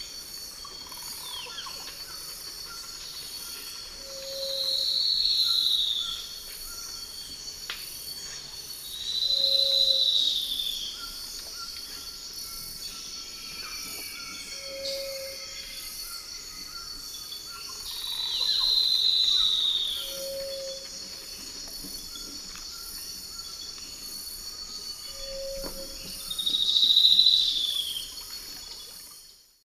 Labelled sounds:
Spot-winged Antbird (Myrmelastes leucostigma)
- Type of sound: duet